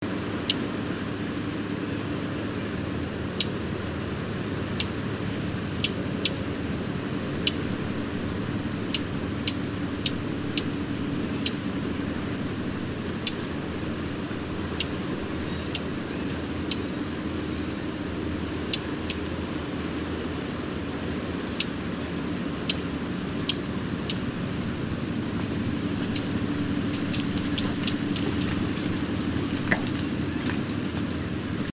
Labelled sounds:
Dusky Warbler (Phylloscopus fuscatus)
- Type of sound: call
- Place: Havelock Island, Andamans, India
- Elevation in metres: 0
- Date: 2006-12-23 08:40